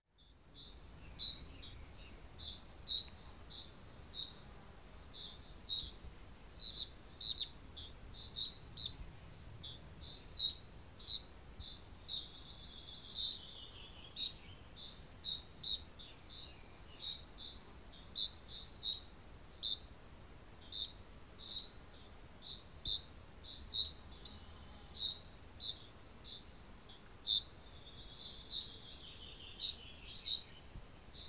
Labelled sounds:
Canyon Wren (Catherpes mexicanus)
- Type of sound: call, song
- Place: Picture Canyon, Baca County, Colorado, United States
- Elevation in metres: 1300
- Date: 2016-06-09 13:10